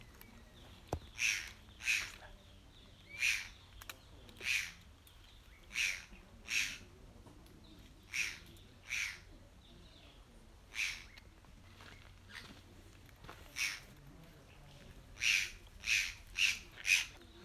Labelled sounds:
White-throated Magpie-Jay (Calocitta formosa)
- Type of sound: call
- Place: Sima de las Cotorras, Ocozocoautla de Espinosa, Chiapas, Mexico
- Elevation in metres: 850
- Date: 2017-10-29 08:00
- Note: Recording spliced to remove interference